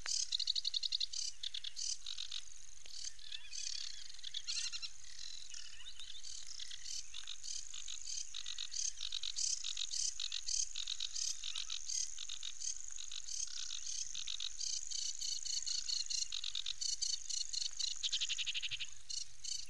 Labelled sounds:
Sedge Warbler (Acrocephalus schoenobaenus)
- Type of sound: song